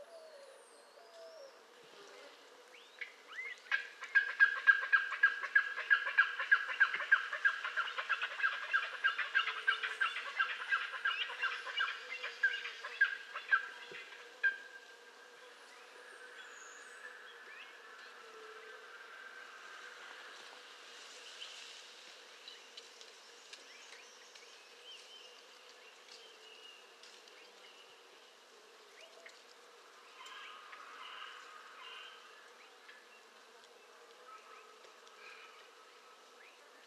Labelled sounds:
Rufous-bellied Chachalaca (Ortalis wagleri)
- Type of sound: call